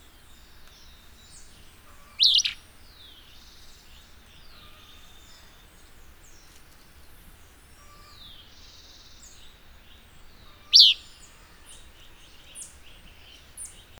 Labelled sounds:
Mountain Elaenia (Elaenia frantzii)
- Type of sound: song